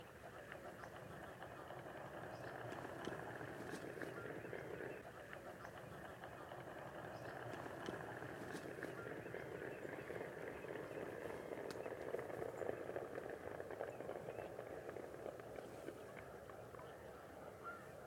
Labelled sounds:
Mute Swan (Cygnus olor)
- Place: Breuil-Magné, Charente-Maritime, Nouvelle-Aquitaine, France
- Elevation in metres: 0
- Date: 2020-12-09 10:00